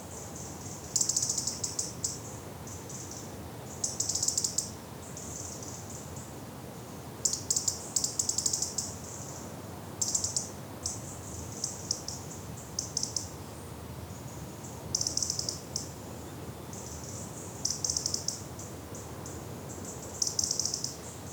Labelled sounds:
European Robin (Erithacus rubecula)
- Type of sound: call